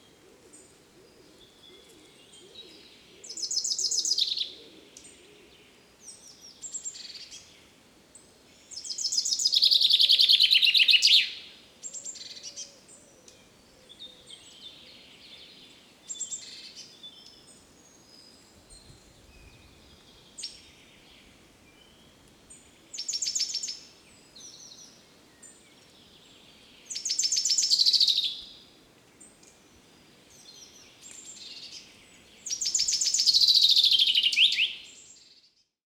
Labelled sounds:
Common Chaffinch (Fringilla coelebs)
- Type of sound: song